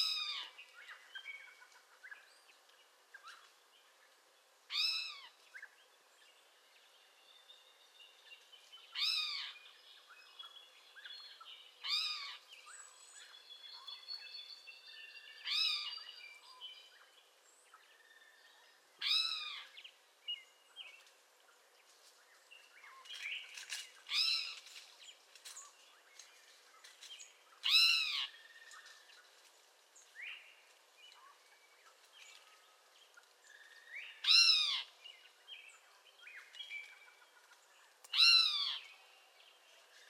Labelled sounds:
Spotted Towhee (Pipilo maculatus)
- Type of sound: call